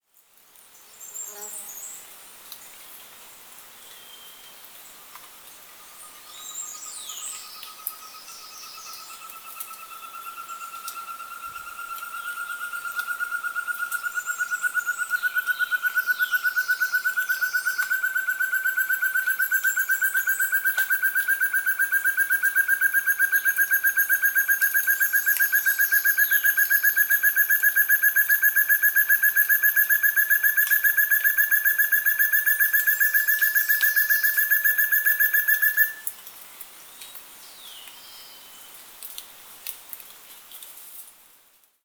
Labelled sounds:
Barred Antthrush (Chamaeza mollissima)
- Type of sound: song
- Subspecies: mollissima
- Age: adult
- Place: Base Militar El Cable, Pitalito, Huila, Colombia
- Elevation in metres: 2350
- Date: 2021-10-31 09:30